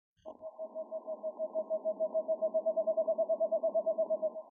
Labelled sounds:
Tawny-bellied Screech Owl (Megascops watsonii)
- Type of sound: song
- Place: Rio Grande, Sierra de Imataca, Bolivar, Venezuela
- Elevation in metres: 290
- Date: 1984-04-08
- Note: Iris deep orange. After playback; noisy background filtered out